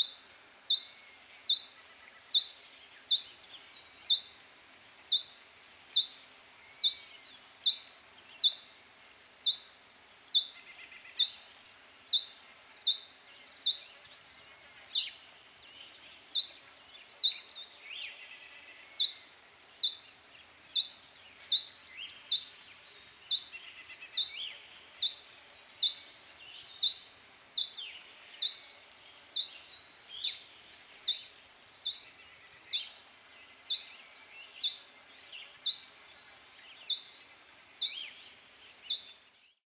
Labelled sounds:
Hutton's Vireo (Vireo huttoni)
- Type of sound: song